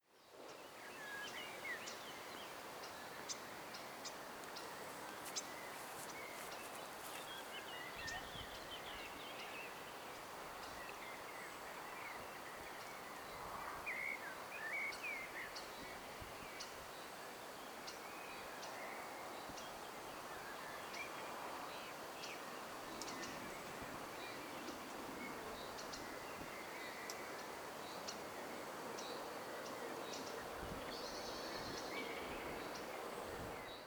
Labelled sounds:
Common Starling (Sturnus vulgaris)
- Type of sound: alarm call
- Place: Baden-Württemberg (near Markgröningen), Stuttgart, Baden-Württemberg, Germany
- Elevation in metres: 190
- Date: 2017-05-24 16:48